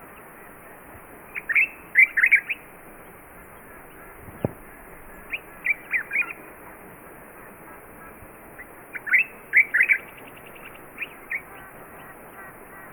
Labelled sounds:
Dark-capped Bulbul (Pycnonotus tricolor)
- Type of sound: song